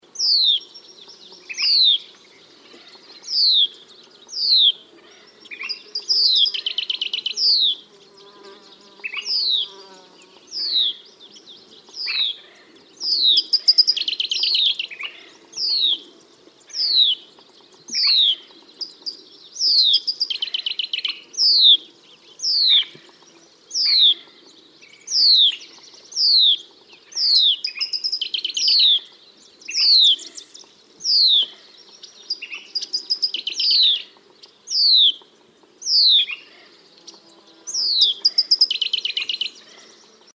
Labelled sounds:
Hutton's Vireo (Vireo huttoni)
- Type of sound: song
- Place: Sand Creek Road, Colusa County, California, United States
- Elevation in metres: 170
- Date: 2017-04-14 08:47